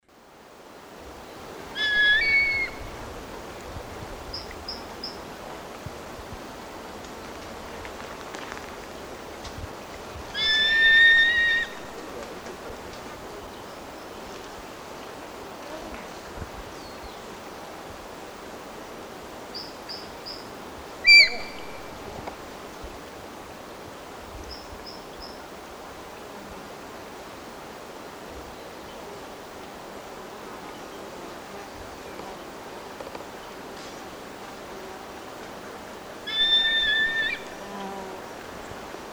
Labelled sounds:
Solitary Eagle (Buteogallus solitarius)
- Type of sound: call
- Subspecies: solitarius
- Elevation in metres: 2070
- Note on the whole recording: Moore et al. 2013: Bird Sounds of Ecuador DVD. Soaring pair